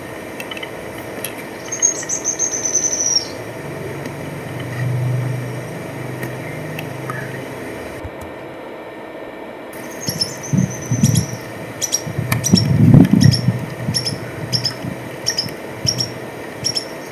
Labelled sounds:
Grey-headed Spinetail (Cranioleuca semicinerea)